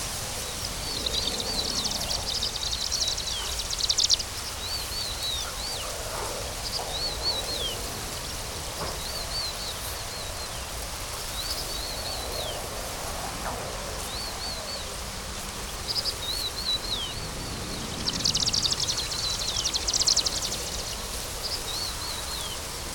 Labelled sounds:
Marsh Grassbird (Helopsaltes pryeri)
- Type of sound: song
- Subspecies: sinensis
- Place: Shanghai, Shanghai Shi, China
- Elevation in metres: 0
- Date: 2017-04-22 17:30
- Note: Two bursts of song from bird c. 40 m away, the first while perched, the second in flight display up to 2 m above the tallest reeds (thus c. 5 m above ground level)